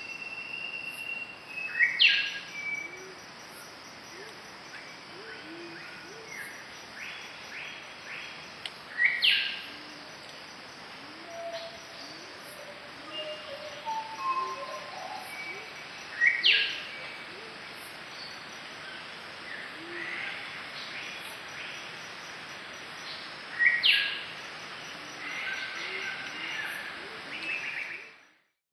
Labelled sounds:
Black-sided Robin (Poecilodryas hypoleuca)
- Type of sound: song